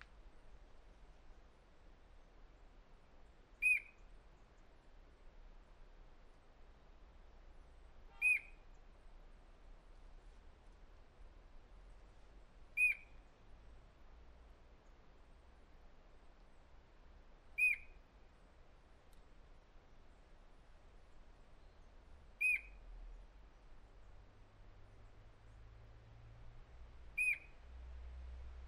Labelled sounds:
Oxapampa Antpitta (Grallaria centralis)
- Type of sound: call